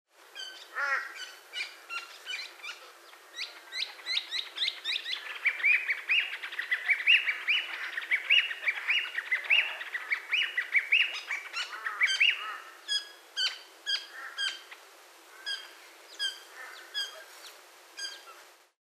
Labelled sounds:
Silver-crowned Friarbird (Philemon argenticeps)
- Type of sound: call, song
- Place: Mornington Wildlife Sanctuary, Australia
- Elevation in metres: 200
- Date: 2012-05-31 09:32